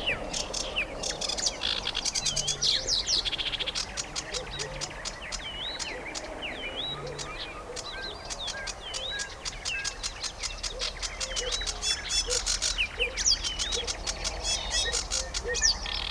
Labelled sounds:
Sedge Warbler (Acrocephalus schoenobaenus)
- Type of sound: song